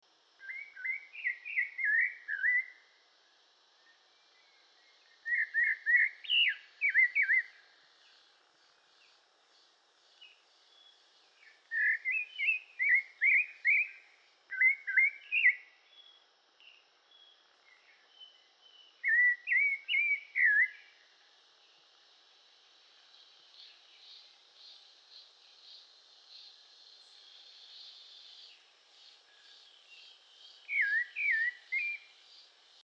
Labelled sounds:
Pale-breasted Thrush (Turdus leucomelas)
- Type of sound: song
- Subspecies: leucomelas
- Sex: male
- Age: adult
- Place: Barba Azul Nature Reserve, Beni, Bolivia
- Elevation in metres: 150
- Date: 2021-11-12 13:32